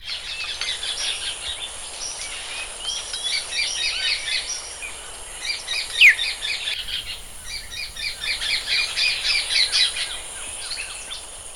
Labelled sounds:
Rusty-backed Spinetail (Cranioleuca vulpina)
- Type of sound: song
- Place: Rio Cristalino area, Mato Grosso, Brazil
- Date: 2005-07-22 16:30
- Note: ID certainty 100%. (Archiv. tape 373 side A track 32 seq. A)